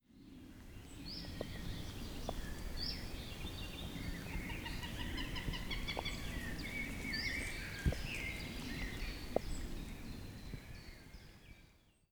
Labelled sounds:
Northern Goshawk (Accipiter gentilis)
- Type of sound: call
- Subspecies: gentilis
- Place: Naturpark Stromberg-Heuchelberg, Baden-Württemberg, Germany
- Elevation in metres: 360
- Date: 2017-05-01
- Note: Mixed forest. Not exact location due to conservation. High-pass filter 75 Hz 6 dB